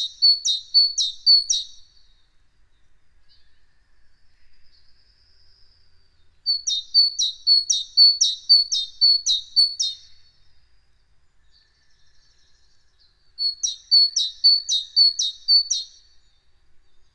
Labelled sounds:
Great Tit (Parus major)
- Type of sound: song